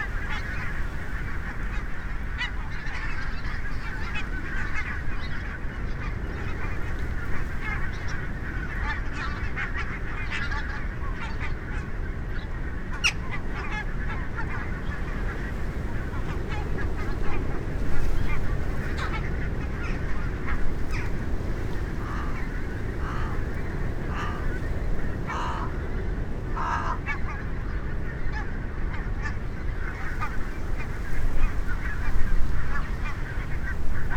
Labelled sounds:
Barnacle Goose (Branta leucopsis)